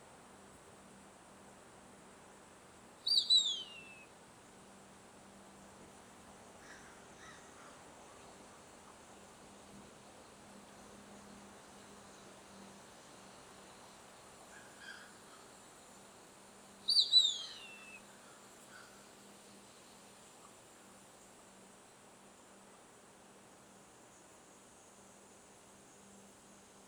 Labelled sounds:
Mississippi Kite (Ictinia mississippiensis)
- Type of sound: call